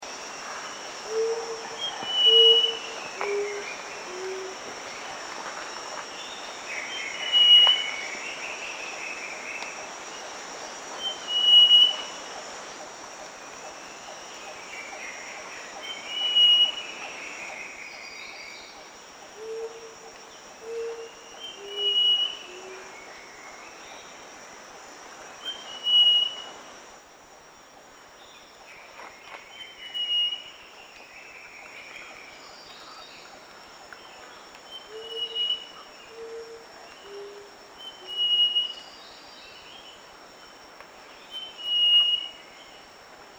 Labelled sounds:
Rufous-winged Philentoma (Philentoma pyrhoptera)
- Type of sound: song
- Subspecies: pyrhoptera
- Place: Sabah: "Borneo Rainforest Lodge", 64 km W Lahad Datu, Borneo, Malaysia
- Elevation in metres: 290
- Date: 1996-07-31
- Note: Ref.: Borneo2: 28:36-29:20